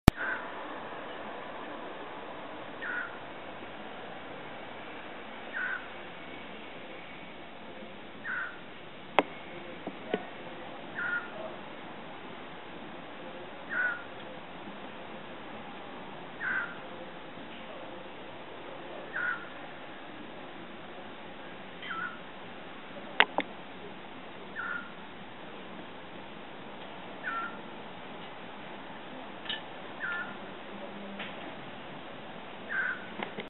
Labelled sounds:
Eurasian Scops Owl (Otus scops)
- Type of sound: song
- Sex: male
- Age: adult
- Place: Novigrad, Općina Novigrad, Istarska županija, Croatia
- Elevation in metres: 10
- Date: 2011-07-31 21:30
- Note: A very hoarse type of song